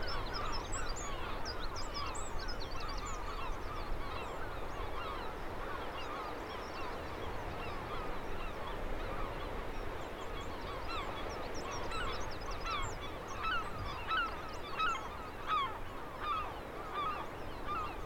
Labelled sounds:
European Herring Gull (Larus argentatus)